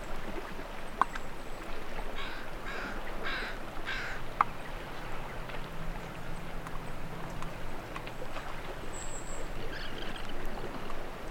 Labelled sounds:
Surfbird (Calidris virgata)
- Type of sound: call